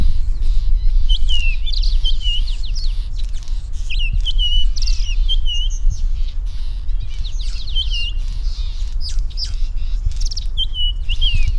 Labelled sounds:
White-browed Scrub Robin (Cercotrichas leucophrys)
- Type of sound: call
- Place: Kruger Park (near Skukuza), Ehlanzeni, Mpumalanga, South Africa
- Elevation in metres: 280
- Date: 2024-03-26 08:00